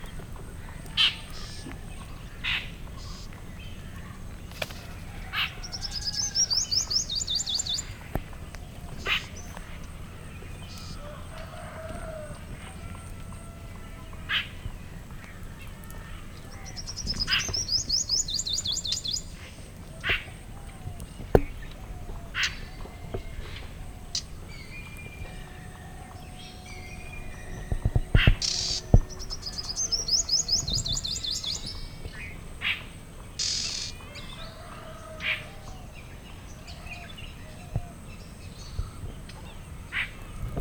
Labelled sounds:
Clamorous Reed Warbler (Acrocephalus stentoreus)
- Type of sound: call
- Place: Ezhome wetlands, India
- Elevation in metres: 0
- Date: 2023-01-28 08:44
- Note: From the reeds